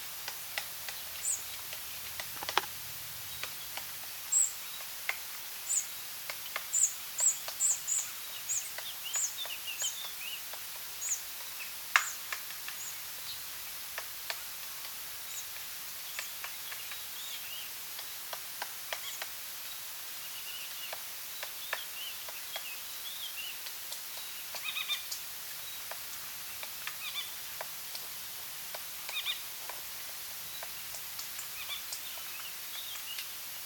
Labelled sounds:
Hawfinch (Coccothraustes coccothraustes)
- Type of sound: call
- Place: Mala Mlaka, City of Zagreb, Croatia
- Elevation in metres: 110
- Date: 2022-07-19 09:20
- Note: Thumping of the Dendrocopos major in the background. Call of the Oriolus oriolus in the second part of the recording